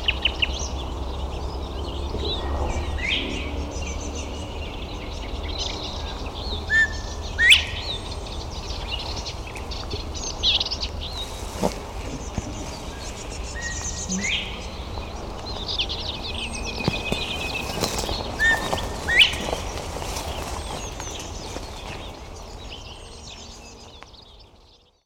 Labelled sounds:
Northern Bobwhite (Colinus virginianus)
- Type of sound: song